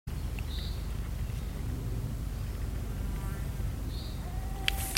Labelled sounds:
Common Chaffinch (Fringilla coelebs)
- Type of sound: call
- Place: Isola del piano, Provincia di Pesaro e Urbino, Marche, Italy
- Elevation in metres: 650
- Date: 2018-07-01 17:30